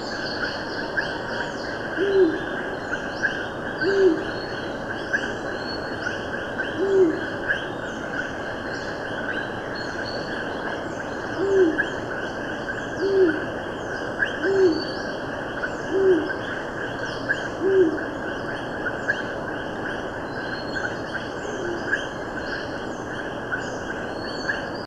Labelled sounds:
Yellow-breasted Fruit Dove (Ptilinopus occipitalis)
- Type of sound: call